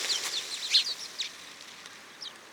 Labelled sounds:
House Sparrow (Passer domesticus)
- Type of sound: flight call
- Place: Lège-Cap-Ferret, Gironde, Nouvelle-Aquitaine, France
- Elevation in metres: 10
- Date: 2019-10-21 09:00